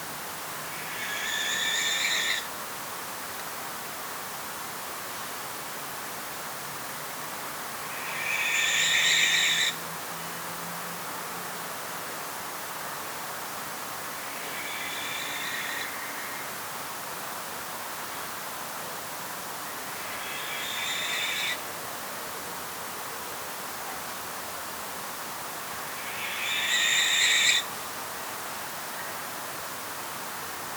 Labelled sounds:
Western Barn Owl (Tyto alba)
- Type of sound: flight call